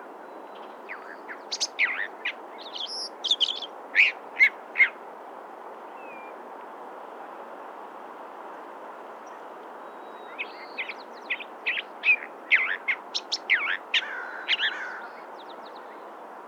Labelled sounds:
California Thrasher (Toxostoma redivivum)
- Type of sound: song